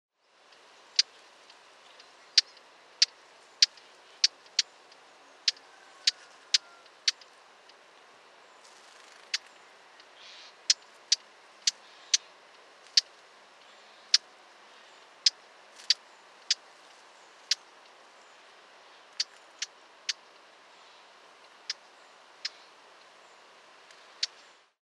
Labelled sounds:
Eurasian Blackcap (Sylvia atricapilla)
- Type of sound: call
- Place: Genk, Limburg, Vlaanderen, Belgium
- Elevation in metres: 50
- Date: 2017-07-30 8:30
- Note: Bird feeding low in bramble bush. Windy conditions